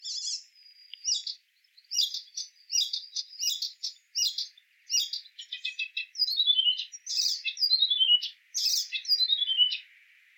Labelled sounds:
Icterine Warbler (Hippolais icterina)
- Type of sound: song
- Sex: male
- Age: adult
- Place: Neustadt bei Coburg, Oberfranken, Bayern, Germany
- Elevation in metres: 340
- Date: 2022-06-05 09:00